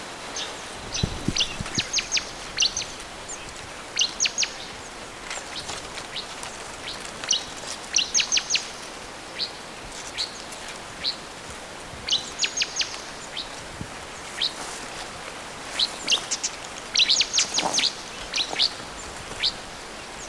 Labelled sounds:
Singing Cisticola (Cisticola cantans)
- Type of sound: song
- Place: Banda-cottage, forest edge, agricultur landscape, Mafwemiro forest, Mpwapwa, Dodoma Region, Tanzania
- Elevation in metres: 1864
- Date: 2019-06-17 08:59
- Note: Volume increase. For the time being uploaded as Cisticola cantans but ID is uncertain!